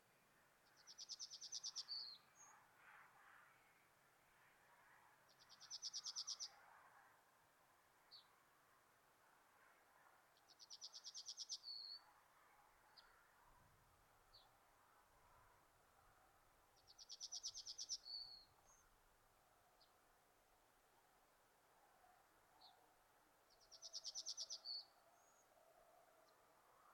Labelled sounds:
Yellowhammer (Emberiza citrinella)
- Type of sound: song
- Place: Sobibór Forest, Włodawa, włodawski, lubelskie, Poland
- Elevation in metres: 170
- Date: 2022-02-22 07:15
- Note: edge of forest and meadow